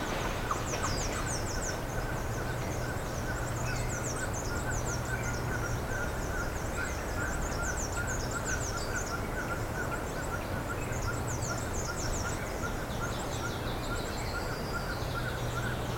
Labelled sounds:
Andean Guan (Penelope montagnii)
- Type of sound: call